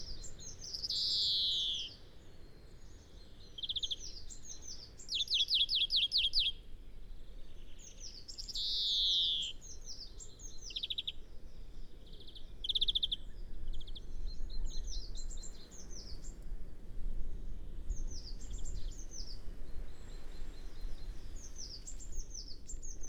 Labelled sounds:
European Greenfinch (Chloris chloris)
- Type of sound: song
- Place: Ryedale District (near Helperthorpe), North Yorkshire, England, United Kingdom
- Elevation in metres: 80
- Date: 2015-04-30 05:34
- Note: Greenfinch song ... not filtered ... parabolic